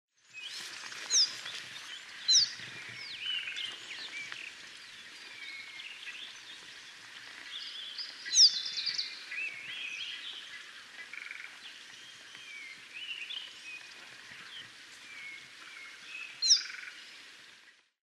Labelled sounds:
Lesser Striped Swallow (Cecropis abyssinica)
- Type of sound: call
- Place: Spioenkop Dam area, Kwazulu-Natal, South Africa
- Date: 2014-10-27 14:00